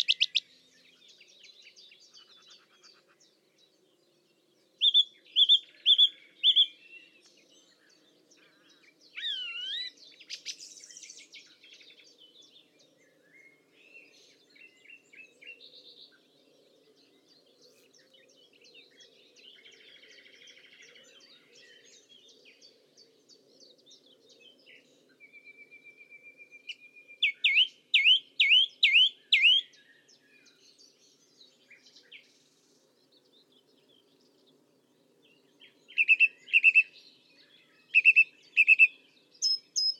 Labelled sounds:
Song Thrush (Turdus philomelos)
- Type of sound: song